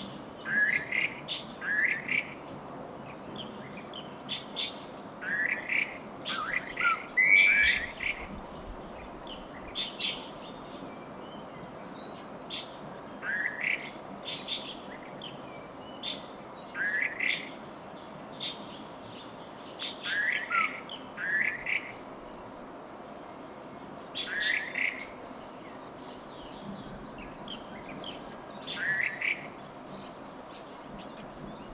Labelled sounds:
Taiwan Scimitar Babbler (Pomatorhinus musicus)
- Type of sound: duet